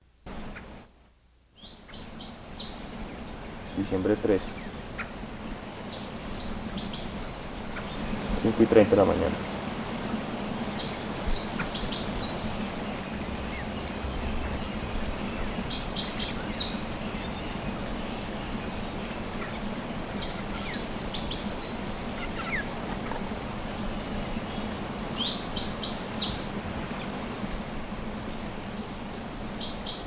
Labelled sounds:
Dusky-headed Brushfinch (Atlapetes fuscoolivaceus)
- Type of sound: song
- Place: PNN Cueva de los Guácharos, Acevedo, Huila, Colombia
- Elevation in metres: 1810
- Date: 2001-03-12